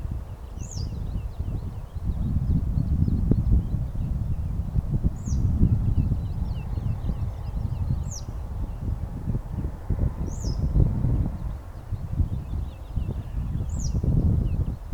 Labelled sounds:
Western Yellow Wagtail (Motacilla flava)
- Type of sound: song